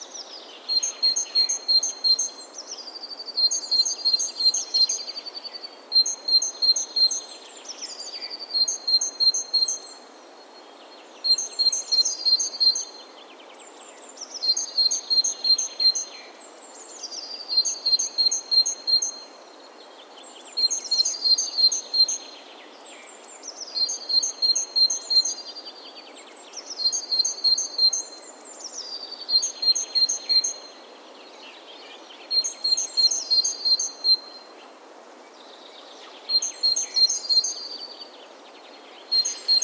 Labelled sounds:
Great Tit (Parus major)
- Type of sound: song